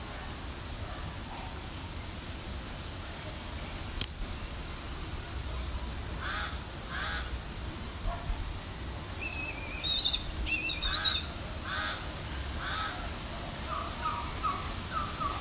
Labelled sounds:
Yellow-billed Kite (Milvus aegyptius)
- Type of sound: call